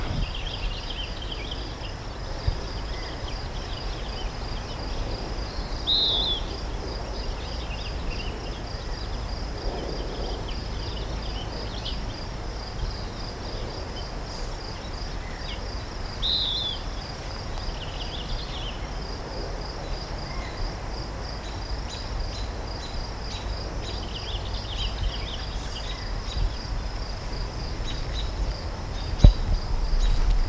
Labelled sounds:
Western Wood Pewee (Contopus sordidulus)
- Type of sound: call, song
- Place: Summerland Ornamental Garden. Okanagan-Similkameen F (near Summerland), Okanagan-Similkameen, British Columbia, Canada
- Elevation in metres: 460
- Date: 2017-05-29 18:00
- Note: El primer sonido es un canto de Cassin's Finch, American Robin llega con una serie de llamadas Cheep al final. También se escucha California Quail y red-shafted flicker